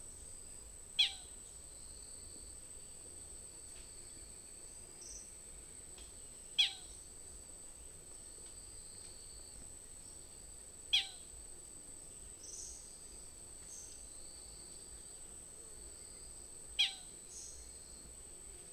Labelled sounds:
Kinglet Manakin (Machaeropterus regulus)
- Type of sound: song
- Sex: male
- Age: adult
- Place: Itacaré, Bahia, Brazil
- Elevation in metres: 110
- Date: 2023-01-22 6:05